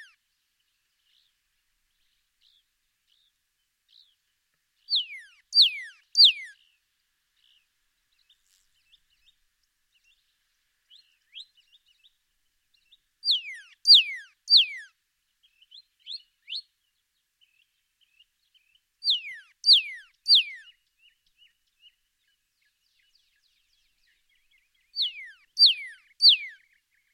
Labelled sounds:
Pyrrhuloxia (Cardinalis sinuatus)
- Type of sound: song